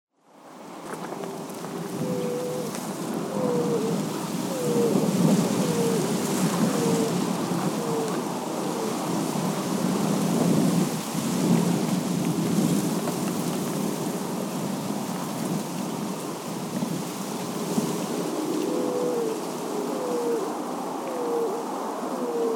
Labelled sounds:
Lesser Roadrunner (Geococcyx velox)
- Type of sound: song
- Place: Oaxaca, El Yagul Ruins, Mexico
- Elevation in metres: 1700
- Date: 2017-12-26 14:00
- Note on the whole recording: Response to playback from an individual perched about 1m up in dense deciduous thorn scrub at edge of ruins